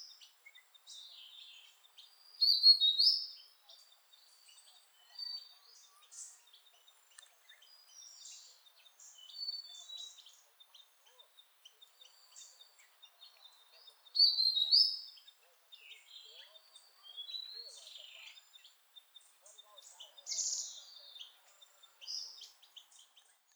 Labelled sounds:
Grey-headed Canary-flycatcher (Culicicapa ceylonensis)
- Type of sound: song